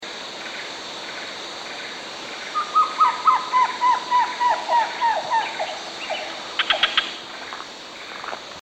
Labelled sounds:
Diard's Trogon (Harpactes diardii)
- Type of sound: song
- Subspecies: diardii
- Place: Sabah: "Borneo Rainforest Lodge", 64 km W Lahad Datu, Borneo, Malaysia
- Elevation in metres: 290
- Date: 1996-07-30 17:00